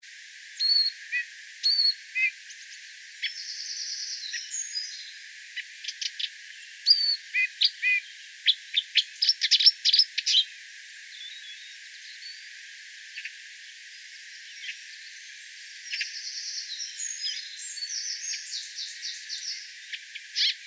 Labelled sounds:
Marsh Warbler (Acrocephalus palustris)
- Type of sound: imitation, song
- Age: adult
- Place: Great Britain (near South Benfleet), Essex, England, United Kingdom
- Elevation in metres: 0
- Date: 2020-06-10 06:46
- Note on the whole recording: Bird singing in small reedbed by scrub, seen well at times - remarkable variety of mimicry. High pass filtered to remove most wind and some traffic noise. Same bird as XC567066